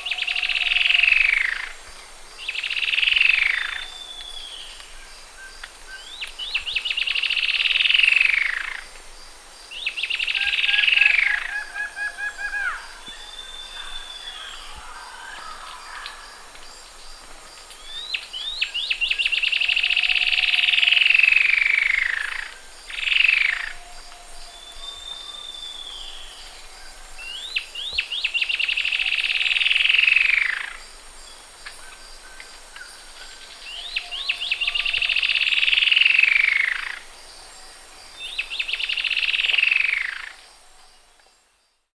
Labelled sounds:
Bluish-slate Antshrike (Thamnomanes schistogynus)
- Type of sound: canto